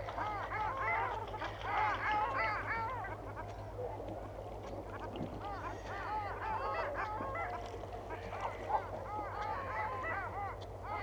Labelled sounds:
Long-tailed Duck (Clangula hyemalis)
- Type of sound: song